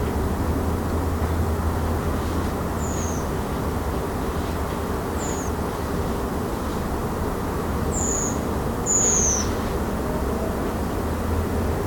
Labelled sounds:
Redwing (Turdus iliacus)
- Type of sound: flight call
- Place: Great Britain (near Shirley), West Midlands, England, United Kingdom
- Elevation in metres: 130
- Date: 2020-10-11 19:30
- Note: Redwings recorded during night time migration over a suburban garden